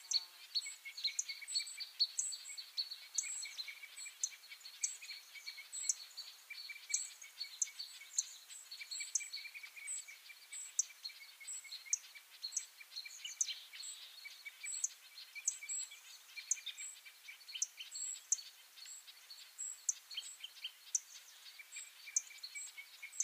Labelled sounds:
Red Crossbill (Loxia curvirostra)